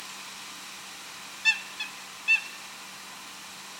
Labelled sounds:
Eurasian Coot (Fulica atra)
- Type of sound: nocturnal flight call
- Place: Skanörs södra stadspark, Vellinge Municipality, Skåne län, Sweden
- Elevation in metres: 0
- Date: 2020-09-28 04:11